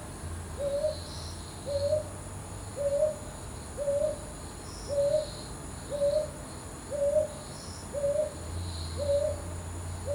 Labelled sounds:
Brown Hawk-Owl (Ninox scutulata)
- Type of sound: call